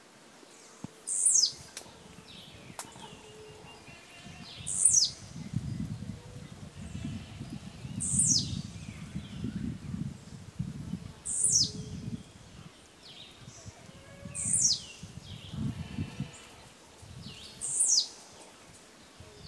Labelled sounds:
Blue-black Grassquit (Volatinia jacarina)
- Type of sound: song